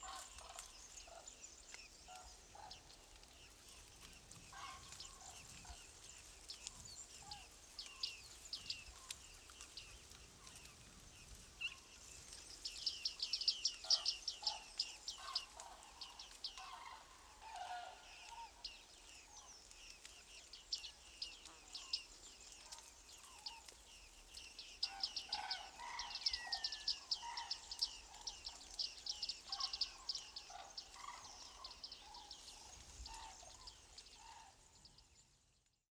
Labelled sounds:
Bearded Reedling (Panurus biarmicus)